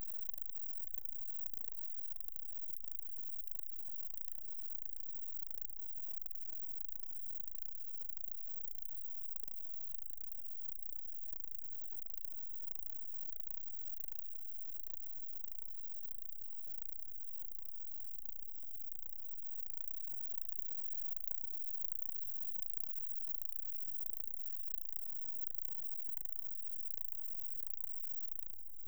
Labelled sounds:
Prenj Meadow Bush-cricket (Metrioptera prenjica)
- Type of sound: calling song